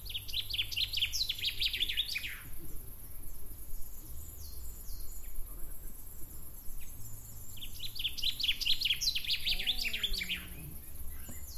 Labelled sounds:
Common Chaffinch (Fringilla coelebs)
- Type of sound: call, song
- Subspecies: canariensis
- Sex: male
- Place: La Caldera, Aguamansa (La Orotava), Tenerife, Canary Islands, Spain
- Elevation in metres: 1200
- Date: 2019-05-08 19:00
- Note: An adult male singing close to my position